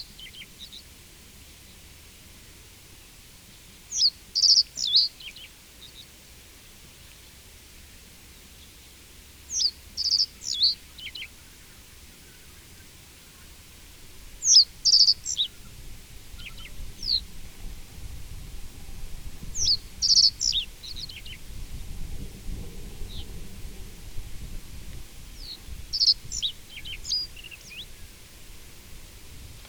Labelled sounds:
Common Reed Bunting (Emberiza schoeniclus)
- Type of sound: song